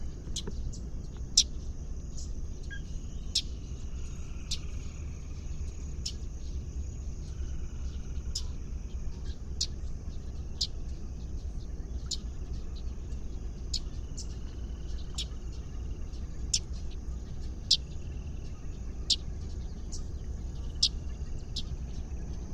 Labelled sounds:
Common Yellowthroat (Geothlypis trichas)
- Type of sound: call
- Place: Minatitlan, refineria de SAnta Alejandrina, Veracruz, Mexico
- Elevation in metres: 40
- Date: 2015-12-02 07:00